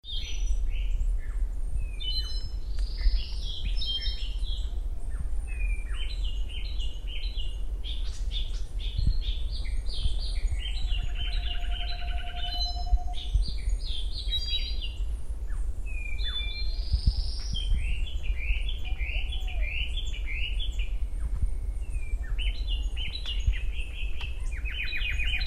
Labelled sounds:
Sepia-brown Wren (Cinnycerthia olivascens)
- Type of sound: song
- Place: Mindo, Pichincha, Ecuador
- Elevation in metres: 1500
- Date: 2006-06-11 7:00